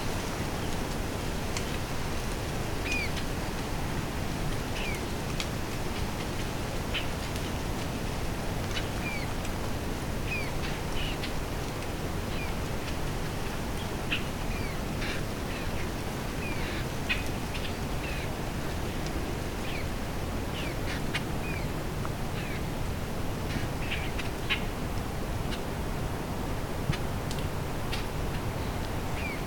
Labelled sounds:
Nauru Reed Warbler (Acrocephalus rehsei)
- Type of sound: call